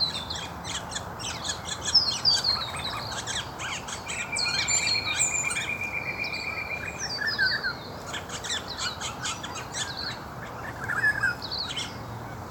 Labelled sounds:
Olive-backed Oriole (Oriolus sagittatus)
- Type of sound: song
- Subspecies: sagittatus
- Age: adult
- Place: Aspley, Brisbane City, Queensland, Australia
- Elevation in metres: 30
- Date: 2020-06-27 09:42
- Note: some phrases recall Brown Honeyeater song, perhaps mimicking this species; vocalisations made while feeding on lantana berries (Lantana camara)